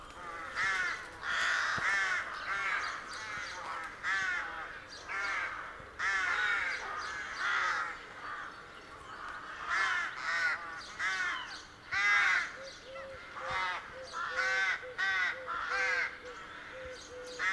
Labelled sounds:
Rook (Corvus frugilegus)
- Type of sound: call
- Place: Gmina Borek Wielkopolski (near Karolew), gostyński, Wielkopolskie, Poland
- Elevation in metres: 130
- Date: 2021-04-11 07:45
- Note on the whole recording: ZOOM H1n Habitat: Small breeding colony in a park